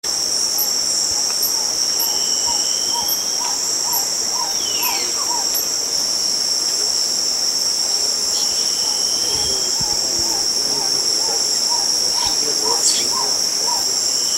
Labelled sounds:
Black-tailed Trogon (Trogon melanurus)
- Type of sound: song
- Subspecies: macroura
- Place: La Marea, Darien, Panama
- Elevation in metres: 300
- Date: 2009-01-20
- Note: Unseen, singing from forest behind an opening where a colony of Black Oropendola were nesting